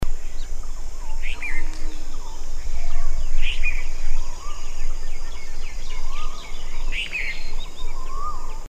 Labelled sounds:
Red-vented Bulbul (Pycnonotus cafer)
- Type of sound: flight call
- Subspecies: bengalensis
- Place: Nameri National Park, Assam, India
- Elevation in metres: 100
- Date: 2011-04-24 07:00